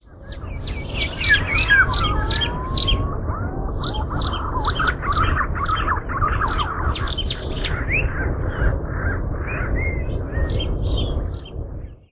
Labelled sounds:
Pink-necked Green Pigeon (Treron vernans)
- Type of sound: song
- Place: Neo Tiew Lane, Singapore
- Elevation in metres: 10
- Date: 2012-09-30 10:30